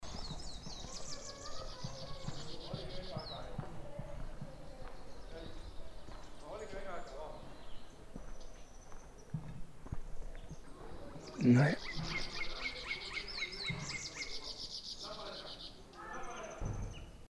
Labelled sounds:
Greenish Yellow Finch (Sicalis olivascens)
- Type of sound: song
- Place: Yavi, Jujuy, Argentina
- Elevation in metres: 3500
- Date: 2012-02-14 10:00